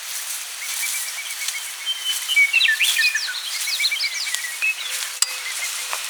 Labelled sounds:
Hudsonian Whimbrel (Numenius hudsonicus)
- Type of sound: flight call
- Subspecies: hudsonicus
- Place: Wellington SWA, Larimer County, Colorado, United States
- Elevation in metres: 1600
- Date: 2018-05-13 08:15